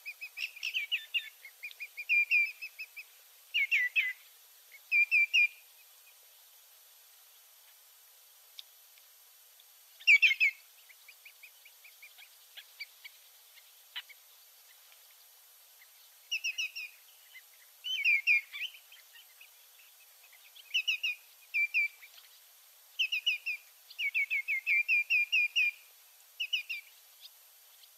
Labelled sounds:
Common Greenshank (Tringa nebularia)
- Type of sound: call